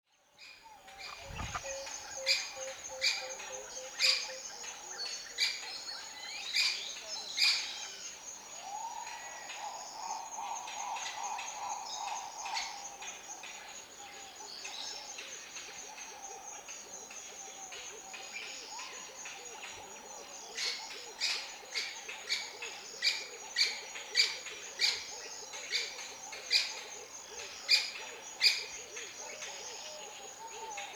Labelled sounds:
Crested Francolin (Ortygornis sephaena)
- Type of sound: alarm call
- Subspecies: grantii
- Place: Kachemkot River, West Pokot County, Kenya
- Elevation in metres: 1400
- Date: 2018-11-09 08:10